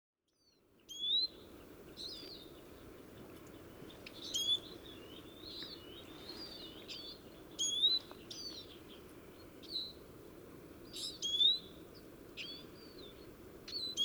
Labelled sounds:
Eurasian Siskin (Spinus spinus)
- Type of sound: call, song
- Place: Stange, Hedmark, Norway
- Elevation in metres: 150
- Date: 2019-05-04 10:29